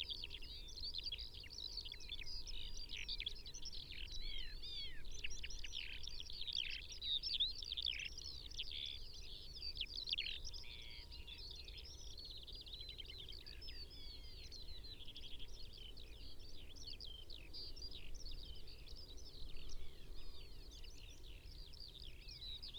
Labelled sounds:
Eurasian Skylark (Alauda arvensis)
- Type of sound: song